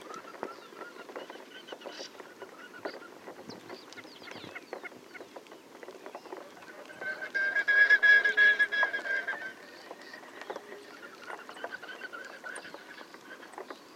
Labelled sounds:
Magellanic Snipe (Gallinago magellanica)
- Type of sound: winnowing